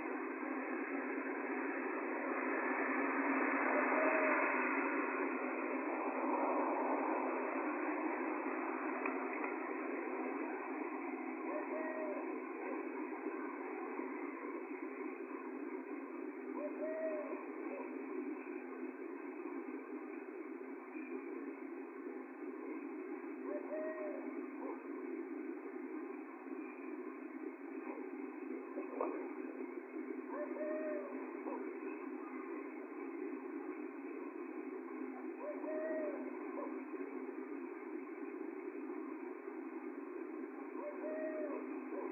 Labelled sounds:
Eurasian Collared Dove (Streptopelia decaocto)
- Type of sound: song